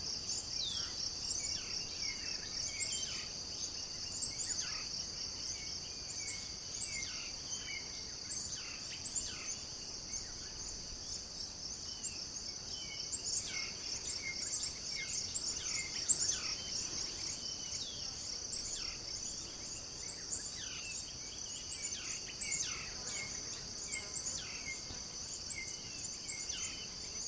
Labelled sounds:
Grey Penduline Tit (Anthoscopus caroli)
- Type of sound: call, song
- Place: Lusaka East Forest Reserve, Zambia
- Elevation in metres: 1300
- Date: 2014-12-24 08:30